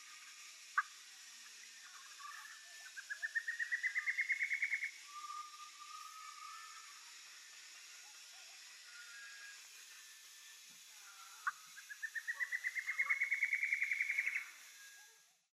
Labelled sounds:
Plumbeous Antbird (Myrmelastes hyperythrus)
- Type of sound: song